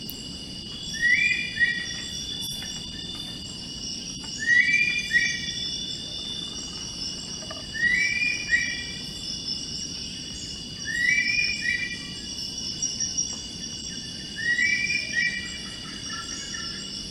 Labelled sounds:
Changeable Hawk-Eagle (Nisaetus cirrhatus)
- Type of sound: call
- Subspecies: limnaeetus
- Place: Ayer Hitam Forest Reserve, Puchong, Selangor, Malaysia
- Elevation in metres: 50
- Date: 2021-04-19 06:45